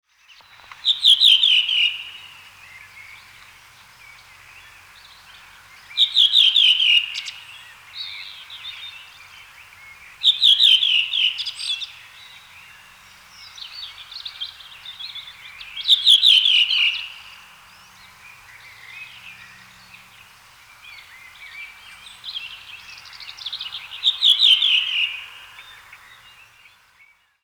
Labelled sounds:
Redwing (Turdus iliacus)
- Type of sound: song
- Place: Valle, Varnhem, Skara Municipality, Västra Götalands län, Sweden
- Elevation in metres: 140